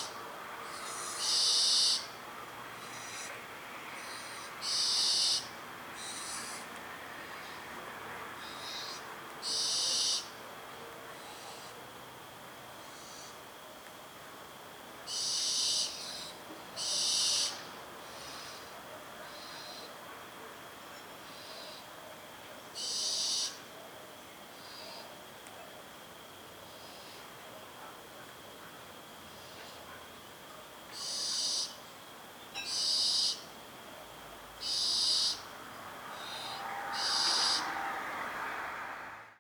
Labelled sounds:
Western Barn Owl (Tyto alba)